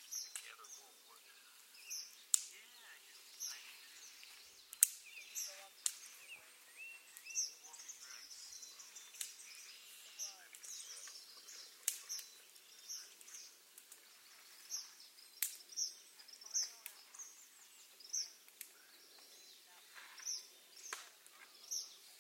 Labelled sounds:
Eastern Kingbird (Tyrannus tyrannus)